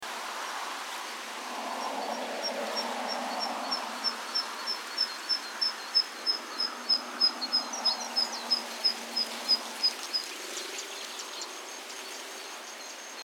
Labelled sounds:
Zitting Cisticola (Cisticola juncidis)
- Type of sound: flight call, song
- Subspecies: brunniceps
- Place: Tonegawa, Chiba Prefecture, Japan
- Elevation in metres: 0
- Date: 2013-06-29 08:43